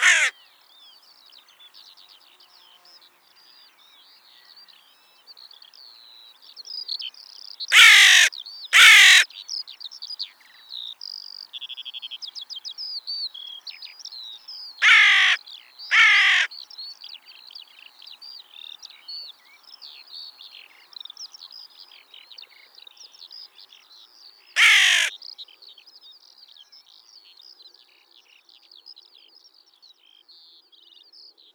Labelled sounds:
Hooded Crow (Corvus cornix)
- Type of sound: call